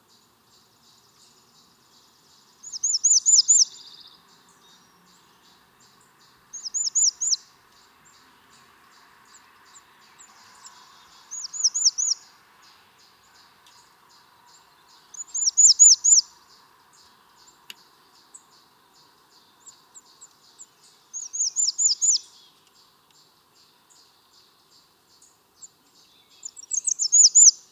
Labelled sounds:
Cape May Warbler (Setophaga tigrina)
- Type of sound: song